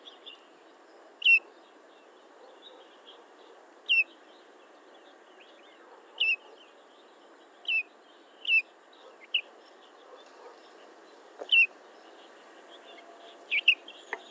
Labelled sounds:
Sooty-headed Bulbul (Pycnonotus aurigaster)
- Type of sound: call
- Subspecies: chrysorrhoides
- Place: Lok Ma Chau, New Territories, Hong Kong, China
- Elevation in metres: 10
- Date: 2020-01-10 09:30